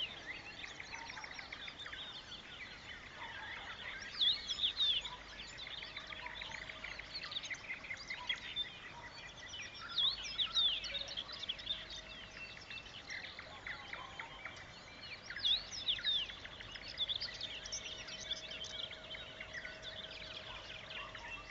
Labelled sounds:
Common Rosefinch (Carpodacus erythrinus)
- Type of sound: song